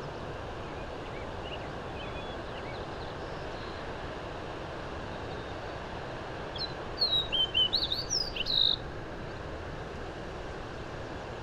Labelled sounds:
Slate-colored Fox Sparrow (Passerella schistacea)